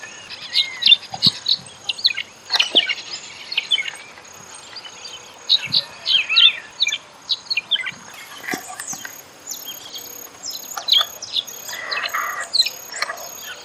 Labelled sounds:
Brown-chested Martin (Progne tapera)
- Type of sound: song
- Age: adult
- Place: Reserva do Setor Sítio de Recreio Caraíbas-Goiânia, Goiás, Brazil
- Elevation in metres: 750
- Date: 2020-04-02 7:44